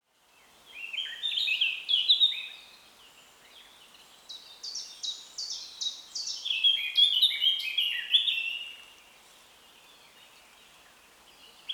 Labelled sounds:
Eurasian Blackcap (Sylvia atricapilla)
- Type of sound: song
- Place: Mazamet, Tarn, Occitanie, France
- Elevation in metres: 1000
- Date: 2021-06-13 10:10
- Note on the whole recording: High-pass filtered (1000Hz, 6dB). r4r + em272 clippy stereo